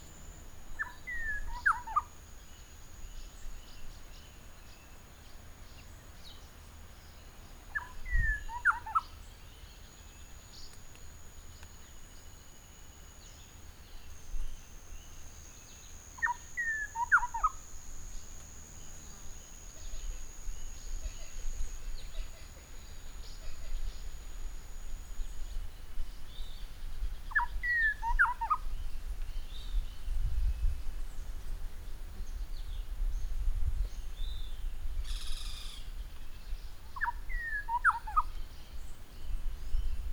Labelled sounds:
Black-bellied Wren (Pheugopedius fasciatoventris)
- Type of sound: song
- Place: San Francisco Nature Reserve, Torti, Panama
- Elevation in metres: 320
- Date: 2017-05-12 12:37